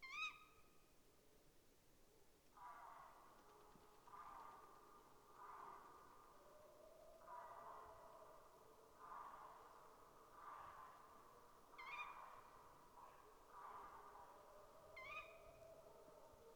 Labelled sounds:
Tawny Owl (Strix aluco)